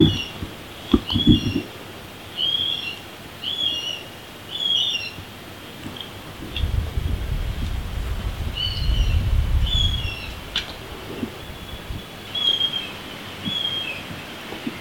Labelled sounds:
Common Buzzard (Buteo buteo)
- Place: [CALEYU, EL Caleyo, El] El Caleyu [CTA 07859] (near Soto de Ribera), Asturias, Principado de Asturias, Spain
- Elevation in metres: 240
- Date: 2022-08-11 10:30